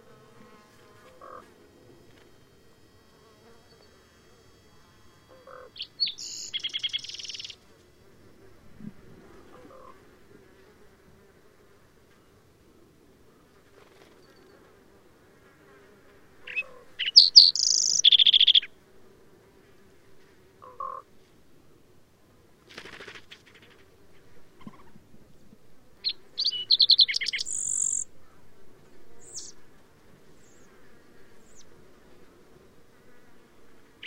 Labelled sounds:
Green-tailed Towhee (Pipilo chlorurus)
- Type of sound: song